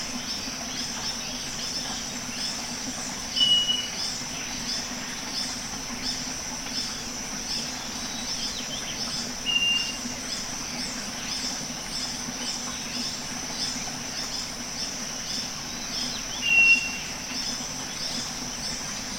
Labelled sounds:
Southern Nightingale-Wren (Microcerculus marginatus)
- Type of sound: song